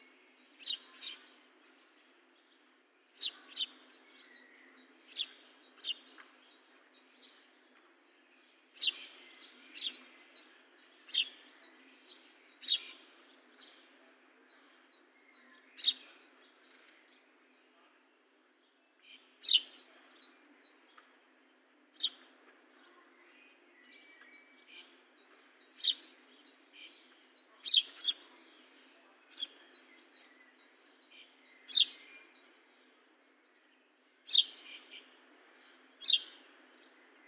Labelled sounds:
House Sparrow (Passer domesticus)